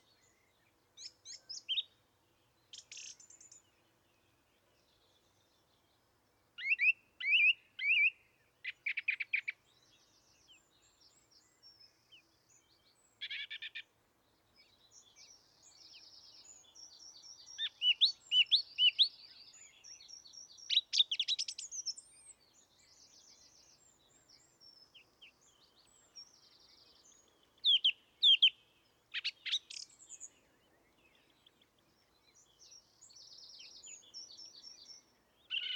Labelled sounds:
Song Thrush (Turdus philomelos)
- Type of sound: song